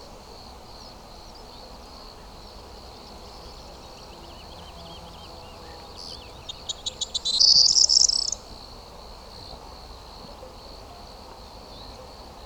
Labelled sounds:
Corn Bunting (Emberiza calandra)
- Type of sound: song